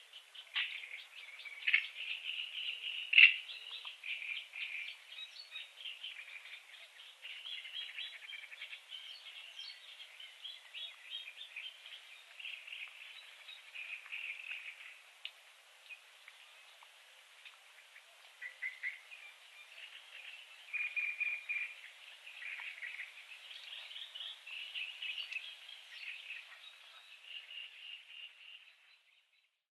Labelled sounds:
Great Reed Warbler (Acrocephalus arundinaceus)